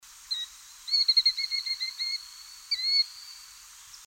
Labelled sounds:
Killdeer (Charadrius vociferus)
- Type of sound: call
- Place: Stony Creek Metropark, Macomb County, Michigan, United States
- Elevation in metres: 240
- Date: 2015-09-23 09:00